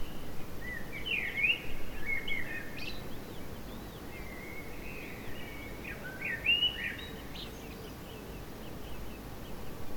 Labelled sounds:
Common Blackbird (Turdus merula)
- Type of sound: song
- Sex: male
- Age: adult
- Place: Moeskroen, Henegouwen, Waals Gewest, Belgium
- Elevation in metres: 40
- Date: 2020-04-14 05:30